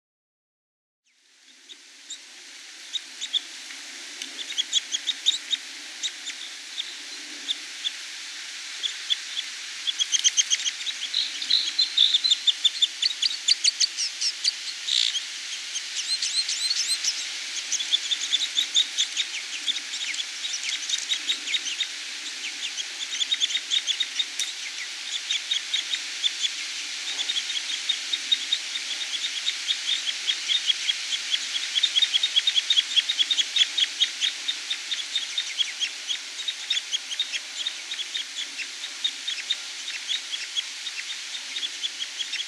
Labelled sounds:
Parrot Crossbill (Loxia pytyopsittacus)
- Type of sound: alarm call, call, flight call
- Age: adult, juvenile
- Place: Svista, Vallentuna Municipality, Stockholms län, Sweden
- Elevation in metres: 20
- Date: 2009-07-06 14:00
- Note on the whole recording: Family of parrot crossbill type N22 feeding around our house (scots pine, red spruce). After 0:13 some red crossbills type N4